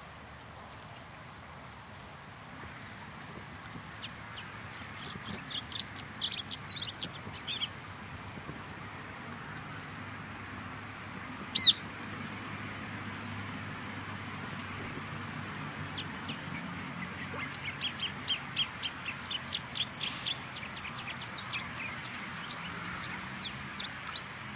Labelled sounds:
Rusty-collared Seedeater (Sporophila collaris)
- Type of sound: song